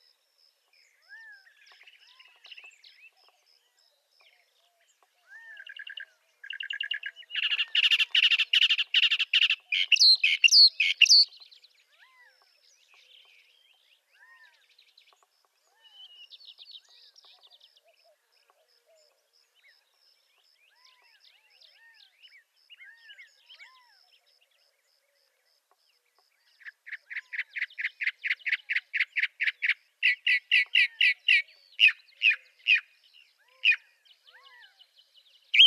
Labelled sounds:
Northern Mockingbird (Mimus polyglottos)
- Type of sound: song